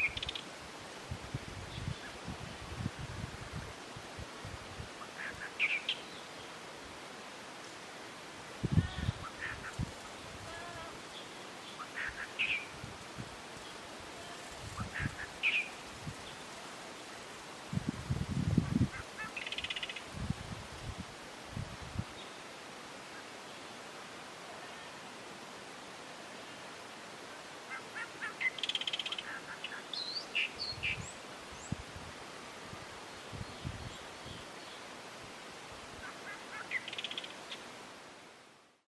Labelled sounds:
Long-tailed Mockingbird (Mimus longicaudatus)